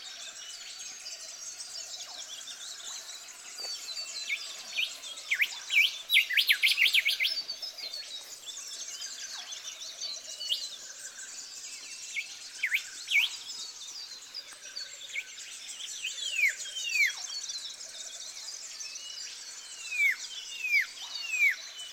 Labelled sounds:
Rufous Whistler (Pachycephala rufiventris)
- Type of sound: song